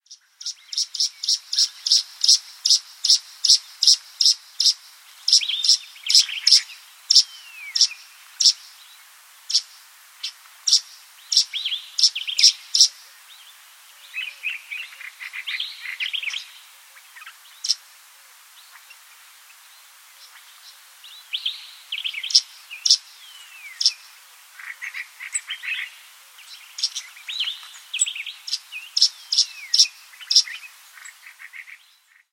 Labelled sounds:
Speckled Mousebird (Colius striatus)
- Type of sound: call
- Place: Near Martindale, Eastern Cape, South Africa
- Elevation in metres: 240
- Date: 2018-06-02 09:03
- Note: Calling from edge of riverine bush